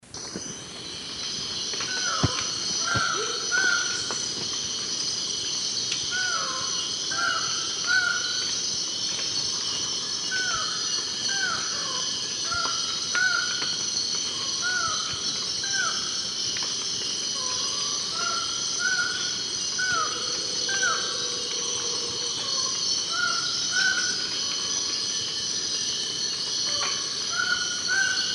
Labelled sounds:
Lined Forest Falcon (Micrastur gilvicollis)
- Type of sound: duet
- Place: Sucumbíos: 'La Selva Jungle Lodge', n bank Río Napo, Ecuador
- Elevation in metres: 230
- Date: 1992-09-09 5:49